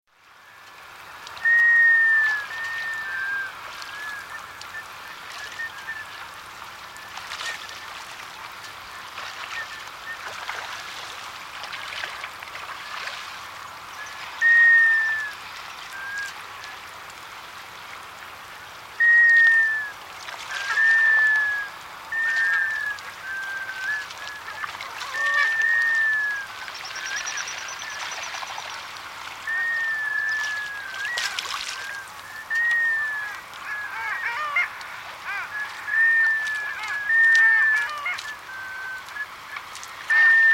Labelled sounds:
Black Scoter (Melanitta americana)
- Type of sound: display calls of males
- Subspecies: americana
- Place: Hanusaki, Hokkaido, Japan
- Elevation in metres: 0
- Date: 2011-02-17